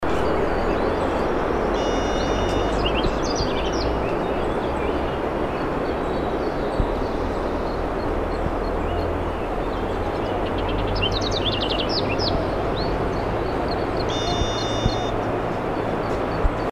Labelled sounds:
White-eared Solitaire (Entomodestes leucotis)
- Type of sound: song
- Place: Aguas Calientes, Cuzco, Peru
- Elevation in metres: 2000
- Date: 2011-11-17 10:00